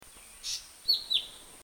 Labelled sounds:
Golden-fronted Leafbird (Chloropsis aurifrons)
- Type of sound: call
- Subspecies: frontalis
- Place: Molem National Park, Goa, India
- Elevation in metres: 70
- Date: 2010-01-11 10:00